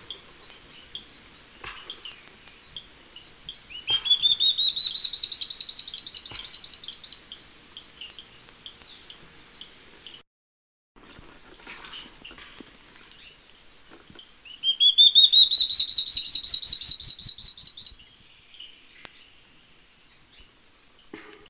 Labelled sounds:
Crescent-faced Antpitta (Grallaricula lineifrons)
- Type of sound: song